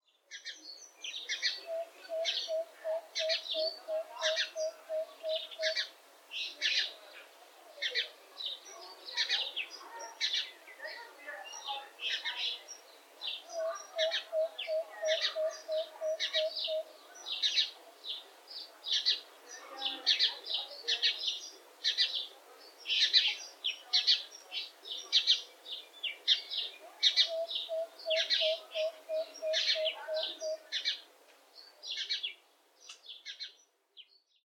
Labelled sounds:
Acacia Pied Barbet (Tricholaema leucomelas)
- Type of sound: People speaking, call
- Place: City of Matlosana (near Klerksdorp), Southern DC, North West, South Africa
- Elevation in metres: 1300
- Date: 2021-09-24 15:00
- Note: Bird called entire afternoon, moving from tree to tree in suburbia